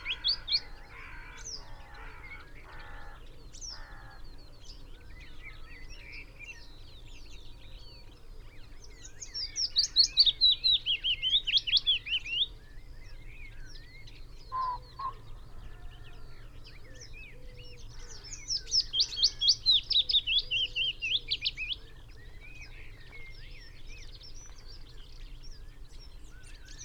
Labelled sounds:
Willow Warbler (Phylloscopus trochilus)
- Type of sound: song